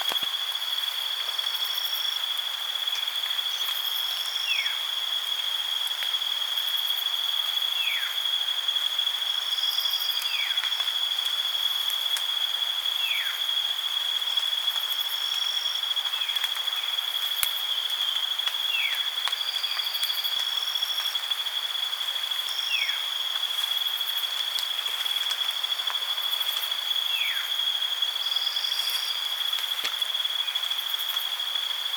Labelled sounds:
Red-throated Alethe (Chamaetylas poliophrys)
- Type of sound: call
- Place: Buhoma2, Bwindi Impenetrable Forest, Uganda
- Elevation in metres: 1500
- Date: 2018-08-08 15:00